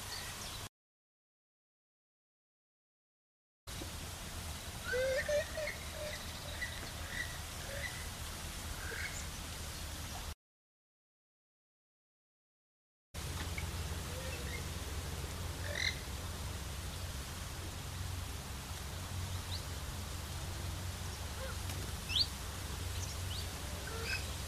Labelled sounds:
Western Swamphen (Porphyrio porphyrio)
- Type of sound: call